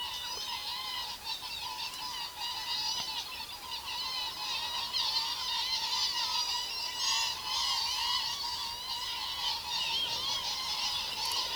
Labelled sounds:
Northern Lapwing (Vanellus vanellus)
- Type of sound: call